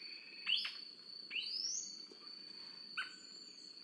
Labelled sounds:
Chestnut-capped Piha (Lipaugus weberi)
- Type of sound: call
- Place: RNA Arrierito Antioqueño, Anorí, Antioquia, Colombia
- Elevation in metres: 1800
- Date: 2017-01-05 08:30